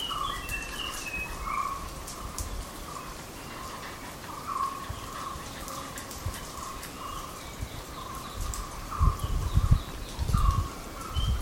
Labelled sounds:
Puff-throated Babbler (Pellorneum ruficeps)
- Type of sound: call